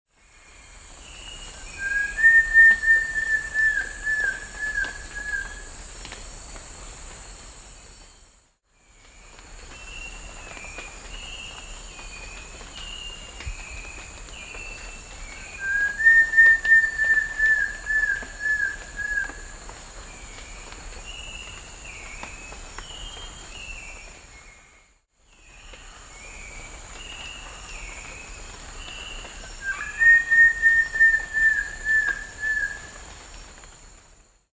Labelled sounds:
Streak-chested Antpitta (Hylopezus perspicillatus)
- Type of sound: song
- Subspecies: periophthalmicus
- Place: Esmeraldas: Playa de Oro, village and vicinity, Río Santiago, Ecuador
- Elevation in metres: 150
- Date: 1998-01-16